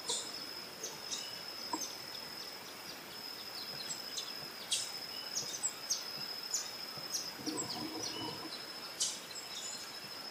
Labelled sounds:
Chapman's Swift (Chaetura chapmani)
- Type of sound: flight call
- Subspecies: chapmani
- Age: adult
- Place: Sinop, Cascalheiras - Mato Grosso, Brazil
- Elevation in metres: 340
- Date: 2022-09-19 8:07
- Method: in the hand